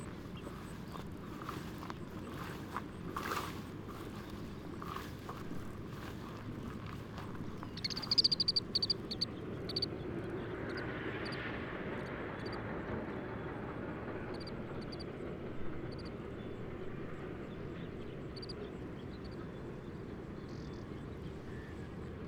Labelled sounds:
Temminck's Stint (Calidris temminckii)
- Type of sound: flight call
- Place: Wamm Farms, Dibba Al Fujairah, Fujairah, United Arab Emirates
- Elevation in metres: 20
- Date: 2022-10-13 08:00